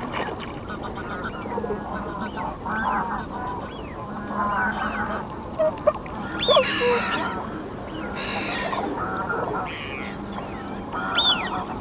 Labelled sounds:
Tundra Swan (Cygnus columbianus)